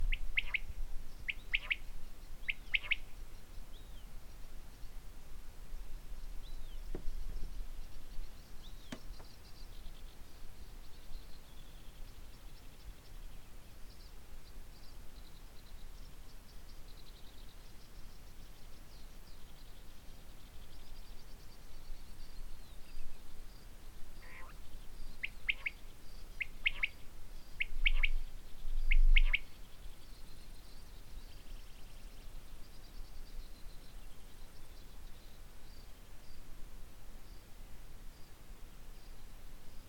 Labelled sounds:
Common Quail (Coturnix coturnix)
- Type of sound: song
- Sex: male
- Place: Vadsbro, Flen Municipality, Södermanlands län, Sweden
- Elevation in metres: 30
- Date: 2021-07-07 00:05
- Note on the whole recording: Recorded in house-garden with tall grass, from the house with Zoom H1n. Distance to the bird less than 10 meters